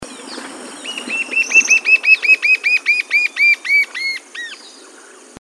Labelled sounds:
Narrow-billed Woodcreeper (Lepidocolaptes angustirostris)
- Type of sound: song
- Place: 10 km S Pocone on Transpantaneira, Mato Grosso, Brazil
- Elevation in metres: 115
- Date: 2011-02-24 05:35